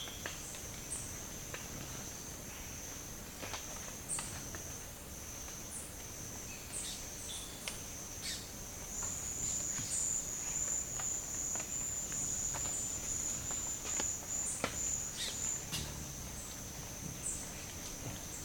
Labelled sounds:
Short-billed Honeycreeper (Cyanerpes nitidus)